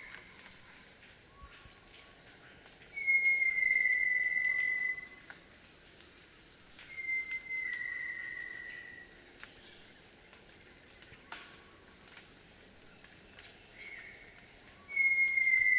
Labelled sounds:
Little Tinamou (Crypturellus soui)
- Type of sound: call